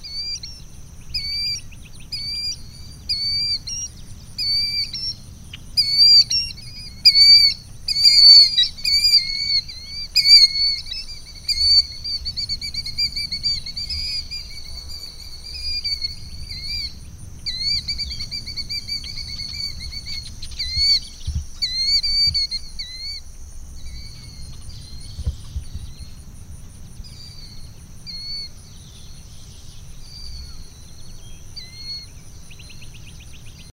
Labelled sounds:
Killdeer (Charadrius vociferus)
- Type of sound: call